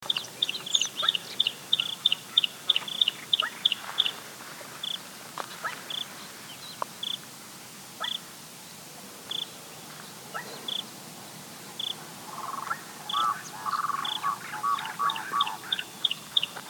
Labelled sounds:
Neddicky (Cisticola fulvicapilla)
- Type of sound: song
- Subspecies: ruficapilla
- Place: Benfontijn Gamereserve, Lejweleputswa, Free State, South Africa
- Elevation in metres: 1200
- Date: 2013-02-01
- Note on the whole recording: Also Blue Wildebeest in the background